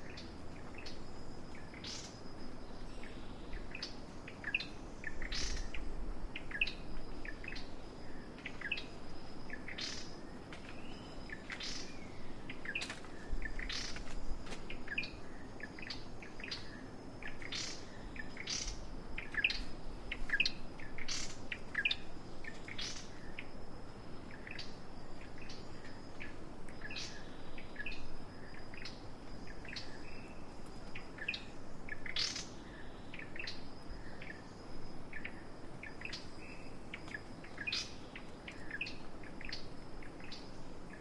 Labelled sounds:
Grey-breasted Wood Wren (Henicorhina leucophrys)
- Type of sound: call